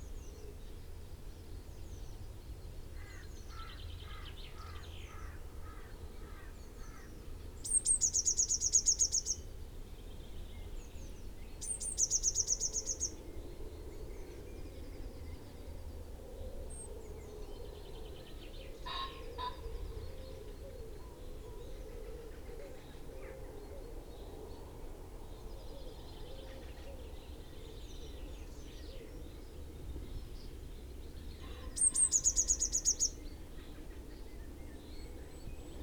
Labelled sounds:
Eurasian Blue Tit (Cyanistes caeruleus)
- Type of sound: song